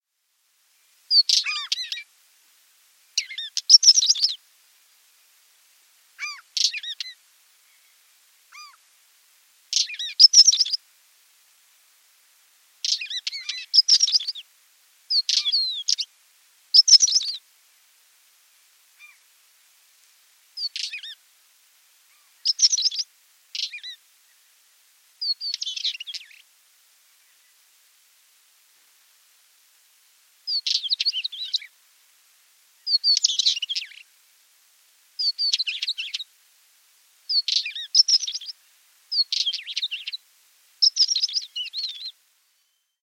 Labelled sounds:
Northern Wheatear (Oenanthe oenanthe)
- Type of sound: song
- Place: Vega, Nordland, Norway
- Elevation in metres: 20
- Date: 2017-05-04 06:30